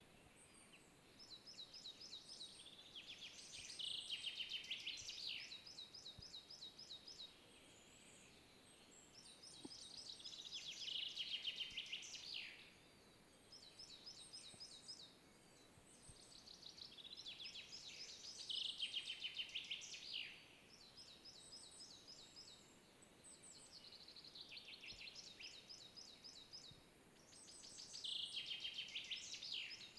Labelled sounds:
Common Chaffinch (Fringilla coelebs)
- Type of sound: song
- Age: adult
- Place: Dubrava, Brescki rajon, Brest Region, Belarus
- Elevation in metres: 160
- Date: 2020-04-08 10:27
- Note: Hi. Is it Coal Tit in background?